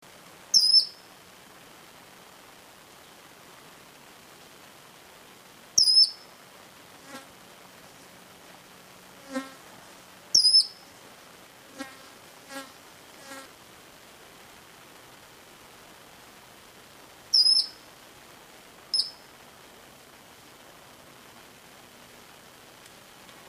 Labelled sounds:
Ochre-lored Flatbill (Tolmomyias flaviventris)
- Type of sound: song
- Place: Chapada dos Guimarães, Mato Grosso. Distrito de João Carro., Brazil
- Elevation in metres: 300
- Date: 2018-07-29 14:00